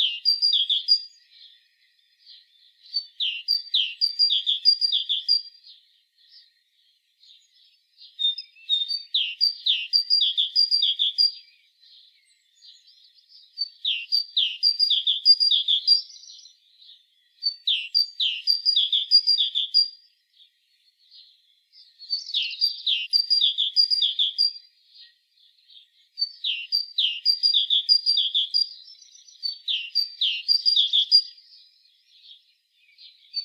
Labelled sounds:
Great Tit (Parus major)
- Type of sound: song